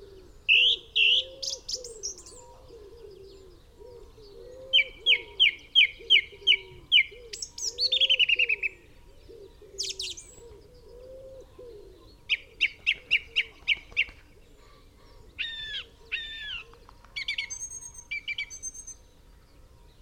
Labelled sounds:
Song Thrush (Turdus philomelos)
- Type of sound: song